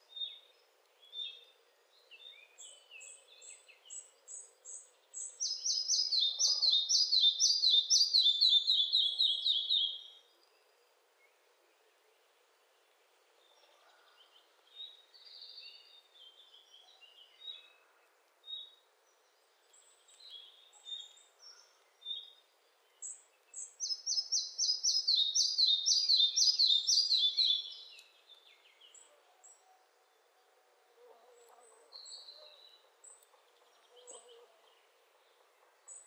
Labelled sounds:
Red-breasted Flycatcher (Ficedula parva)
- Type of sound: call, song
- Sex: male
- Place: Oder-Spree (near Storkow), Brandenburg, Germany
- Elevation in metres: 60
- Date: 2023-05-31 09:49